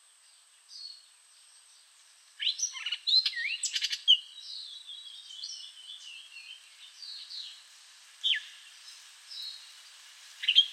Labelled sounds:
Hooded Oriole (Icterus cucullatus)